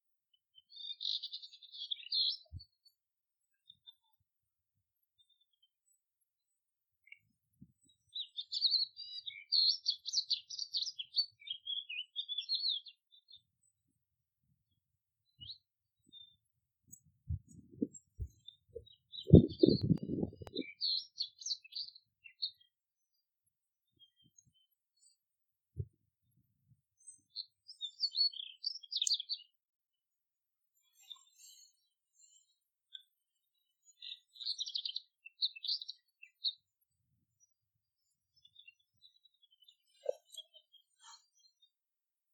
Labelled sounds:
Crested Lark (Galerida cristata)
- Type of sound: song
- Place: Soto del Real - Reserva de la biosfera Cuencas altas de los ríos Manzanares, Lozoya y Guadarrama, Spain
- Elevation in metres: 950
- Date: 2020-02-26 13:23